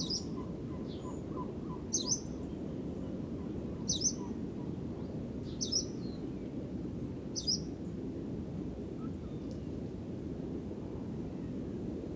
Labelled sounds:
Hume's Leaf Warbler (Phylloscopus humei)
- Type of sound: call